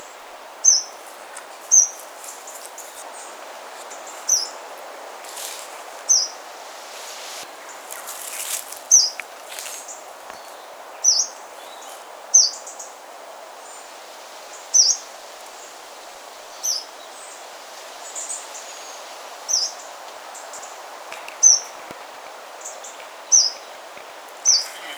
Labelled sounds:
Yellow-browed Warbler (Phylloscopus inornatus)
- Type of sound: aberrant, call
- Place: Oost-Vlieland, Vlieland, Friesland, Netherlands
- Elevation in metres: 10
- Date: 2009-10-17 16:00
- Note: Unusual call